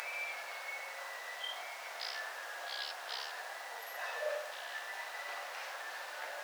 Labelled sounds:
Woodchat Shrike (Lanius senator)
- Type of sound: flight call, nocturnal flight call
- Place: Aljarafe (near Sanlúcar la Mayor), Sevilla, Andalucía, Spain
- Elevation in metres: 140
- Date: 2023-04-17 22:10